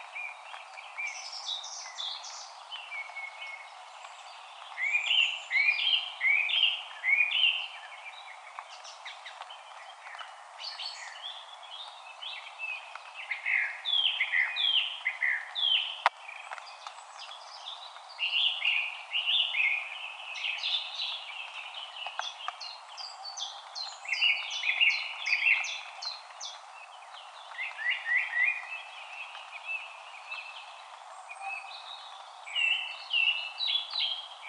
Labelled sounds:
Song Thrush (Turdus philomelos)
- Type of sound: song